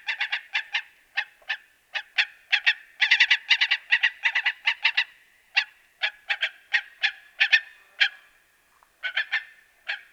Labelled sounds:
Gyrfalcon (Falco rusticolus)
- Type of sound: call